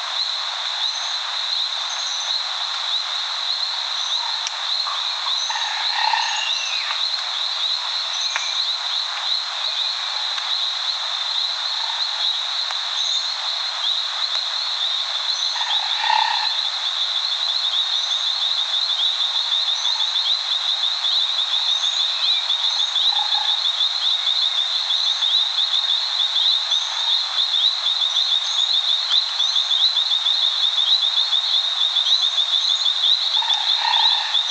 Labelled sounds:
African Broadbill (Smithornis capensis)
- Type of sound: Song